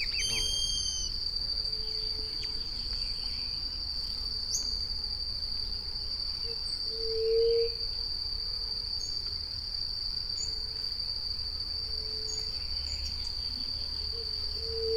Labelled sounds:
Yellow-olive Flatbill (Tolmomyias sulphurescens)
- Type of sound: song